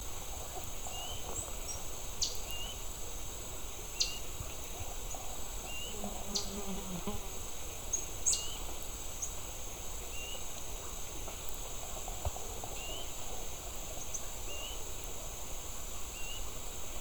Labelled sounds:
Paradise Tanager (Tangara chilensis)
- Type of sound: call
- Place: Cucuy road north of Sao Gabriel da Cachoeira, Amazonas, Brazil
- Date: 2006-07-24 16:00
- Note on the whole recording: ID certainty 100%. (Archiv. tape 394 side A track 20 seq. A)